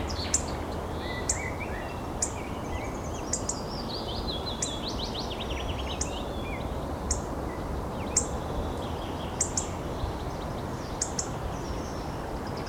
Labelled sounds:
Hawfinch (Coccothraustes coccothraustes)